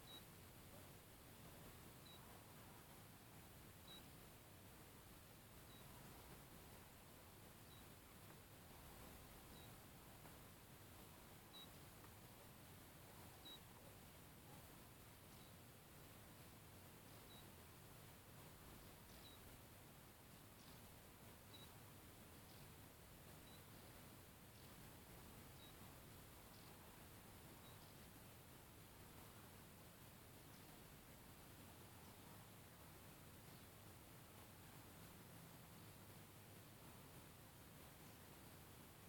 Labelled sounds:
Cream-colored Courser (Cursorius cursor)
- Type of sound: alarm call